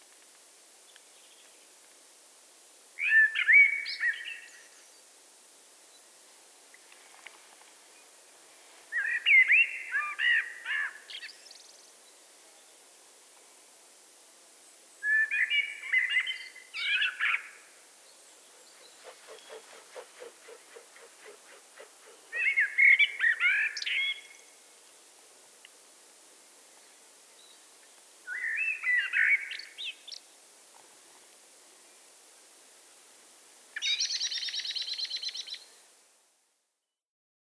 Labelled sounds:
Common Blackbird (Turdus merula)
- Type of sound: song